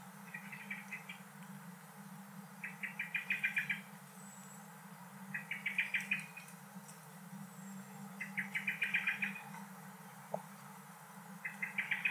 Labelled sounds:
Common Blackbird (Turdus merula)
- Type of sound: call